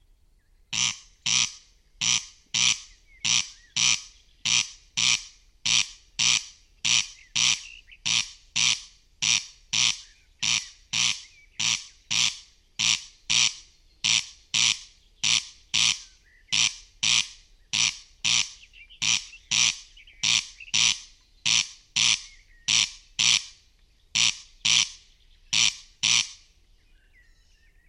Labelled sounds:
Corn Crake (Crex crex)
- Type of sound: song
- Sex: male
- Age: adult
- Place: Kökar, Åland, Finland
- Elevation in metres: 0
- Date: 2017-07-02 06:00
- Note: SNR 65dB(ISO/ITU)